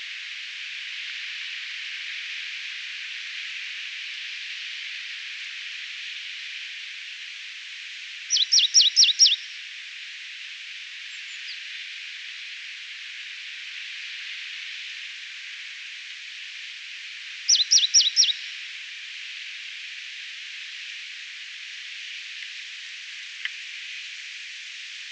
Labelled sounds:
Dusky Warbler (Phylloscopus fuscatus)
- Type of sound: song